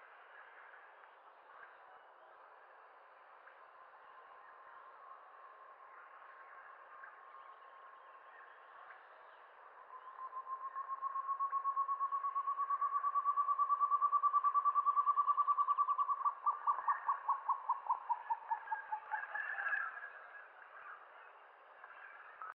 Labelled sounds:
Short-tailed Antthrush (Chamaeza campanisona)
- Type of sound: song